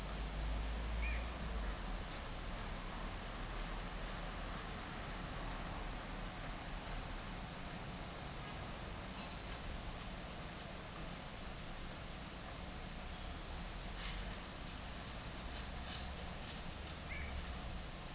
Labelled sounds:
Little Bittern (Ixobrychus minutus)
- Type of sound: call, flight call, nocturnal flight call
- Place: Rochefort, Charente-Maritime, Nouvelle-Aquitaine, France
- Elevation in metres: 10
- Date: 2023-09-14 23:00